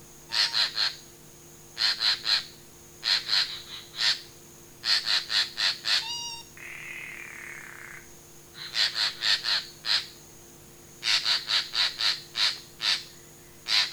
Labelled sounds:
Inca Jay (Cyanocorax yncas)
- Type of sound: call